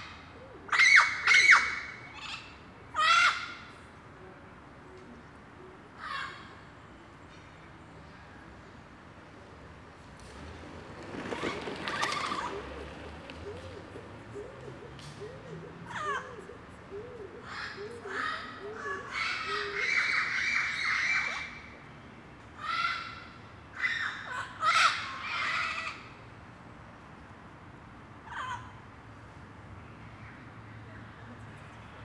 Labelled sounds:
Yellow-headed Amazon (Amazona oratrix)
- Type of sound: call